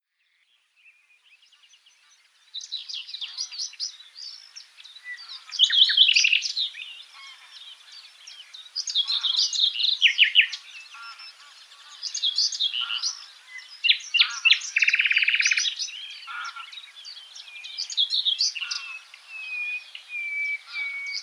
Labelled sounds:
Common Nightingale (Luscinia megarhynchos)
- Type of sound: song
- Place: Vogelkijkhut Mokbaai (near Den Hoorn Texel), Texel, Noord-Holland, Netherlands
- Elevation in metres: 0
- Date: 2019-05-11 06:27